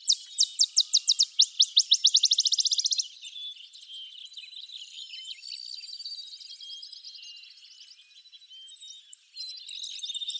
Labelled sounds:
Botteri's Sparrow (Peucaea botterii)
- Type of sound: dawn song